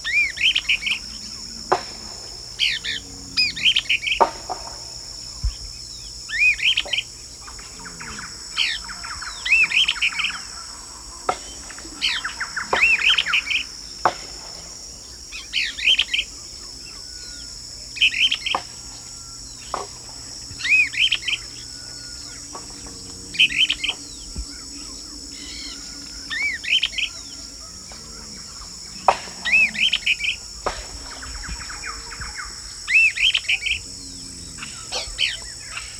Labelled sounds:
Large Elaenia (Elaenia spectabilis)
- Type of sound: song